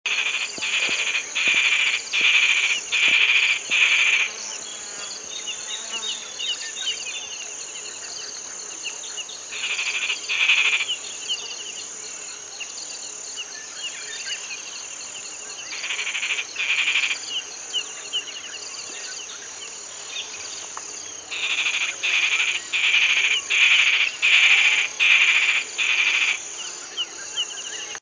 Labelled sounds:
Arrow-marked Babbler (Turdoides jardineii)
- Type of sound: call
- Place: Bunyaruguru (near Rubirizi), Bushenyi, Western Region, Uganda
- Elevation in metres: 1100
- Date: 2012-09-03 10:00